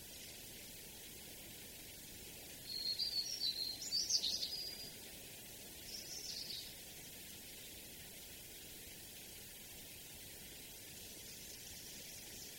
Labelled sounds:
Himalayan Shortwing (Brachypteryx cruralis)
- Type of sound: song
- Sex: male
- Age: adult
- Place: Longcanggou, Yingjing, Sichuan, China
- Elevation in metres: 1800
- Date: 2016-06-10 10:00